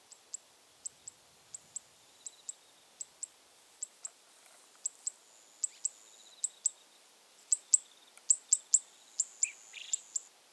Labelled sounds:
Zitting Cisticola (Cisticola juncidis)
- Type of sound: song